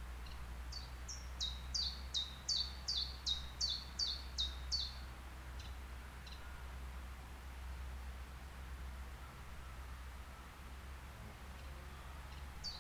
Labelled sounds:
Common Chiffchaff (Phylloscopus collybita)